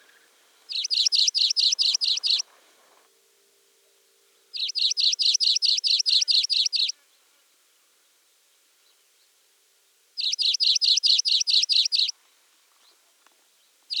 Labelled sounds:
Richard's Pipit (Anthus richardi)
- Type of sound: song
- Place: Kabansky District, Buryatia, Russian Federation
- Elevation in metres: 460
- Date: 2019-06-23 05:00